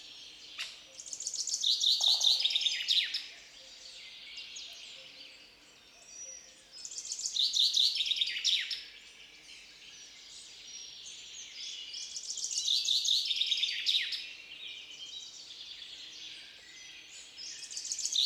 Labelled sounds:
Common Chaffinch (Fringilla coelebs)
- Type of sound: song